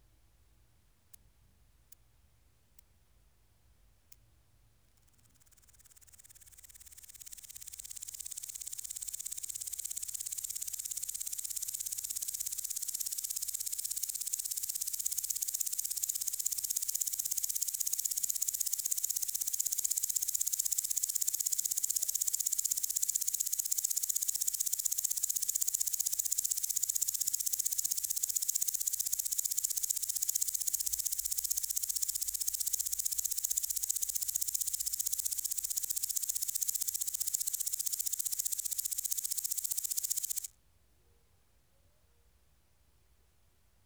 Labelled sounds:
Common Green Grasshopper (Omocestus viridulus)
- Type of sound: courtship song